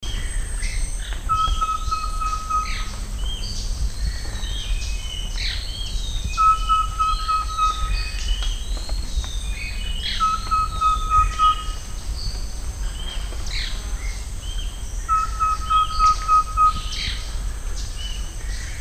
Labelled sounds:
Central American Pygmy Owl (Glaucidium griseiceps)
- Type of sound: song
- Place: El Zota Research Station, Costa Rica
- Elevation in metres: 40
- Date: 2013-10-27 08:00
- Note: No modification of recording